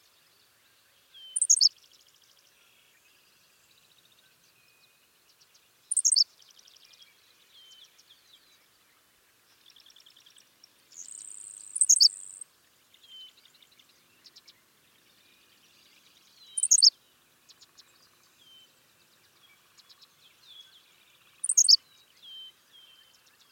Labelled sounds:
Henslow's Sparrow (Centronyx henslowii)
- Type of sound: song